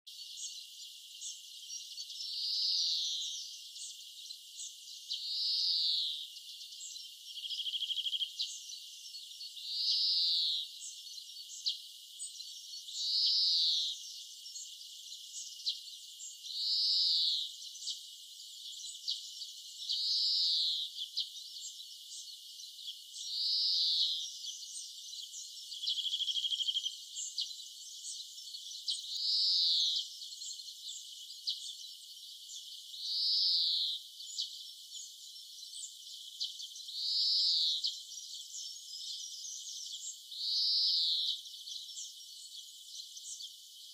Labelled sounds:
European Greenfinch (Chloris chloris)
- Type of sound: song
- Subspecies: aurantiiventris
- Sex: male
- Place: observatorio de la rocina, el rocío, huelva, andalucía, Spain
- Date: 2015-05-26
- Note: En este observatorio hay una serie de senderos que transcurren por una especie de compendio de todos los ecosistemas de la zona. hay pinares, que por cierto tienen muchas ramas secas que al moverse3 con el viento emiten un lúgubre castañeteo, bosque mediterréno, praderas abiertas y también un arroyo con vegetación cruzado por un puente. Además hay varios observatorios en unas cuantas lagunas